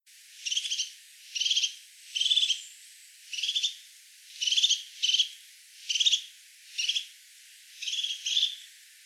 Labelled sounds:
European Crested Tit (Lophophanes cristatus)
- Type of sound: call
- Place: Baarn, Baarn, Utrecht, Netherlands
- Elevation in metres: 20
- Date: 2015-10-06 14:06